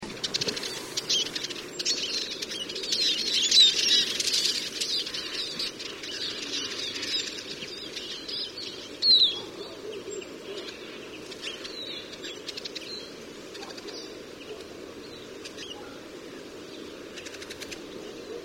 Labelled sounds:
Eurasian Siskin (Spinus spinus)
- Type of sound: flight call
- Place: Navàs, El Bages, Catalunya, Spain
- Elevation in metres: 550
- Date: 2021-12-04 11:00